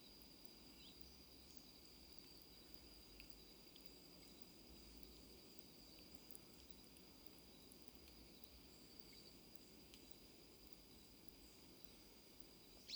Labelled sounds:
Unicolored Antwren (Myrmotherula unicolor)
- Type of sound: call